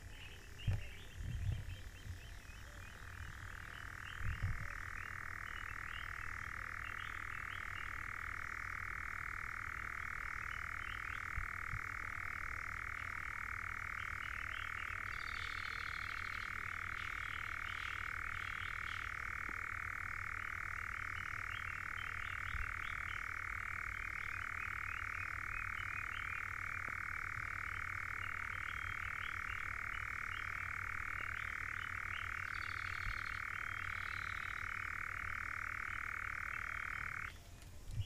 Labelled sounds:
Long-tailed Nightjar (Caprimulgus climacurus)
- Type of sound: song
- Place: Dubreka, marais Dofili, Guinea
- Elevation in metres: 0
- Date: 2022-01-29 06:30